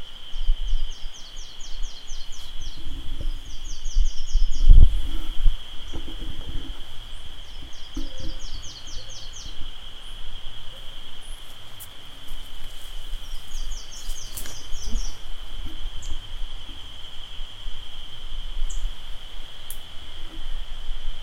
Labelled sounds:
Slate-throated Whitestart (Myioborus miniatus)
- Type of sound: song